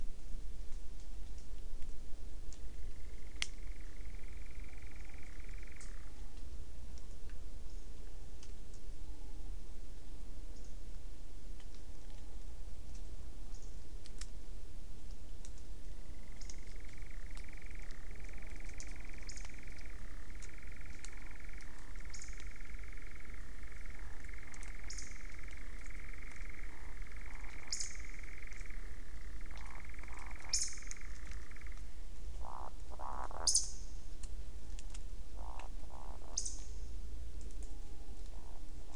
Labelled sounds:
Eurasian Woodcock (Scolopax rusticola)
- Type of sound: flight call
- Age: adult
- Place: Bishops Wood, near Chipnall, Shropshire/Staffordshire, England, United Kingdom
- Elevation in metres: 140
- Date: 2021-05-16 03:30
- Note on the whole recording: Woodcock display and male nightjar song